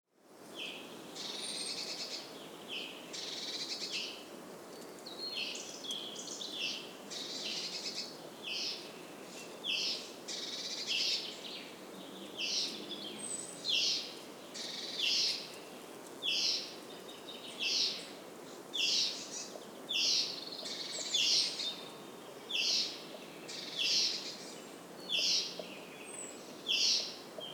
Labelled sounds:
Common Chaffinch (Fringilla coelebs)
- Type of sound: call
- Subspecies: transcaspia
- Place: Makarud, Mazandaran Province, Iran
- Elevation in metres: 1400
- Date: 2022-04-19 13:25